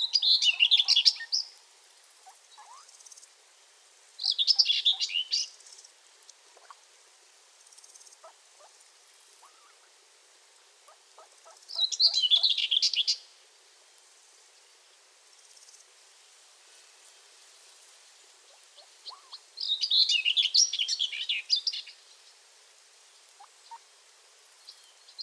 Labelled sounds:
Common Whitethroat (Curruca communis)
- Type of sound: song